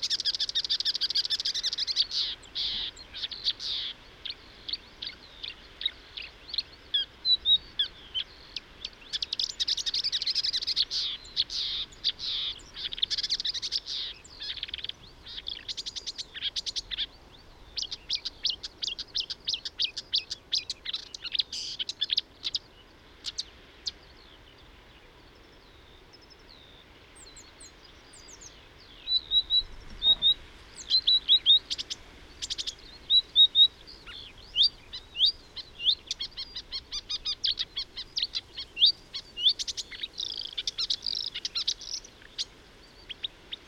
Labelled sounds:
Marsh Warbler (Acrocephalus palustris)
- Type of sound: song